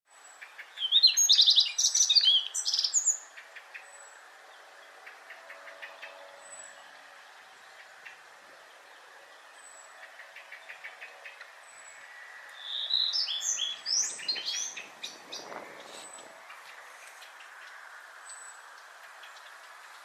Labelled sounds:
Common Redstart (Phoenicurus phoenicurus)
- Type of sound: song
- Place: Handschuhsheimer Feld, (near Heidelberg), Baden-Württemberg, Germany
- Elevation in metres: 110
- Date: 2019-05-25 12:15